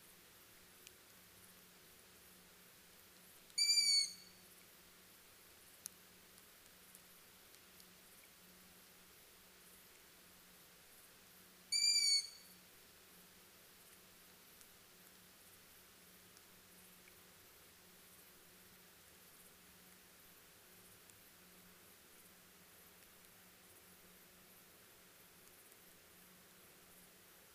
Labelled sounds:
Long-eared Owl (Asio otus)
- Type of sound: call of fledglings